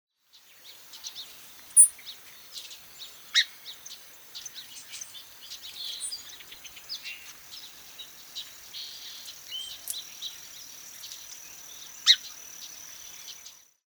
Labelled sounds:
Song Sparrow (Melospiza melodia)
- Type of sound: call, flight call
- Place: Otay Lakes, San Diego Co., California, United States
- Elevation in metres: 140
- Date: 2020-09-06 06:05
- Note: first call in flight